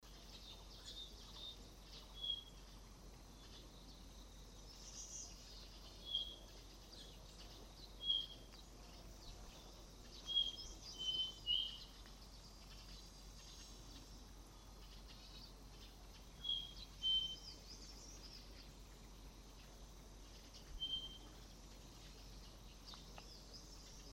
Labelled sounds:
Pale Blue Flycatcher (Cyornis unicolor)
- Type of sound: call, song
- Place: Tashiding, West Sikkim, India
- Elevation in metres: 1400
- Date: 2017-05-29 06:01